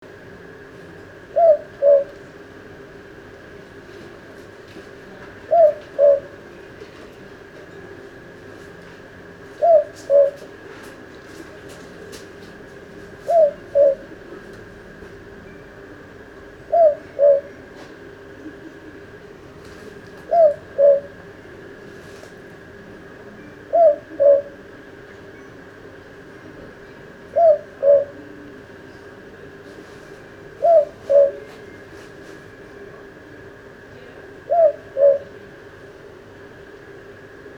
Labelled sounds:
Australian Boobook (Ninox boobook)
- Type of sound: song
- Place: Lamington National Park (near O'reilly), Queensland, Australia
- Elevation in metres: 900
- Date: 2011-10-21 21:00